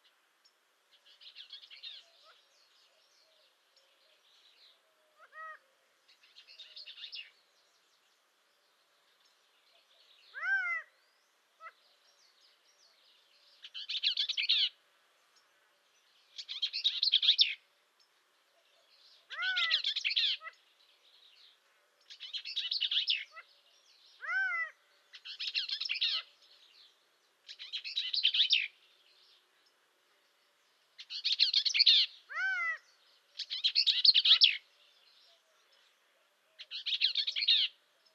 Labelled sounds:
Bell's Vireo (Vireo bellii)
- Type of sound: song